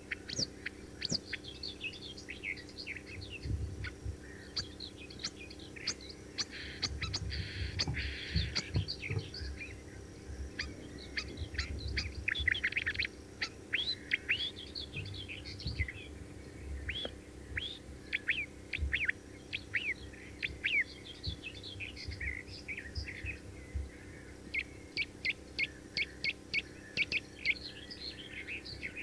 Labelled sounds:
Marsh Warbler (Acrocephalus palustris)
- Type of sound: song